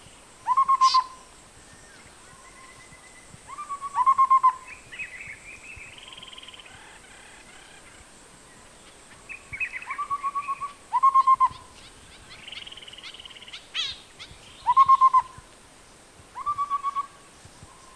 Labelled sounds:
White-browed Scimitar Babbler (Pomatorhinus schisticeps)
- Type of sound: duet, song
- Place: Tambon Mae Sun, Amphoe Fang, Chang Wat Chiang Mai, Thailand
- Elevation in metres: 1900
- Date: 2014-03-01 07:30
- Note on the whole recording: At least 5 birds present in bushes and small trees on open slope along Arunothai Road south of Ban Luang